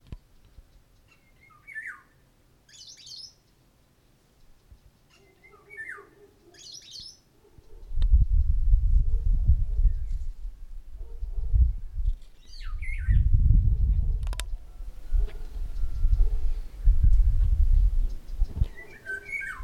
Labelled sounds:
Eurasian Golden Oriole (Oriolus oriolus)
- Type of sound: song
- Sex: male
- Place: Donske, Ukraine
- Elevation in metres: 280
- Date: 2020-08-08 06:30